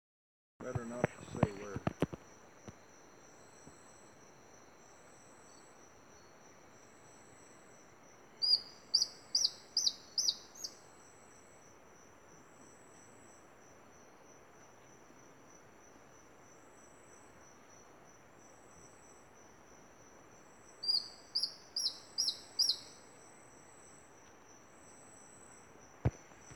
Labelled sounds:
Magdalena Antbird (Sipia palliata)
- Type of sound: song
- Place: Rio Claro reserve, San Francisco, Antioquia, Colombia
- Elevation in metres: 320
- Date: 2017-02-23 17:00